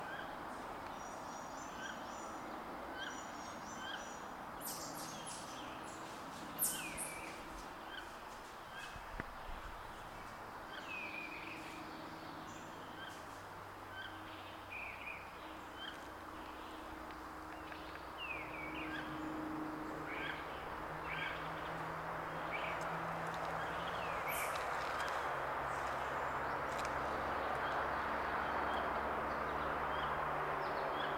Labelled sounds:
Wood Duck (Aix sponsa)
- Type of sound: call
- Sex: female
- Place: Muscoot Farm, Katonah, New York, United States
- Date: 2018-06-12 10:30